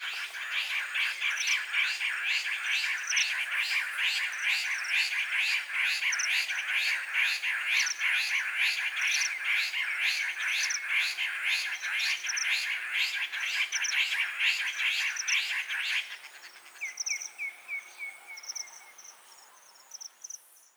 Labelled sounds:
Blackcap Babbler (Turdoides reinwardtii)
- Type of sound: call
- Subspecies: reinwardtii
- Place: Le Firdou, Kolda, Casamance, Senegal
- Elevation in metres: 10
- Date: 2019-05-16 07:00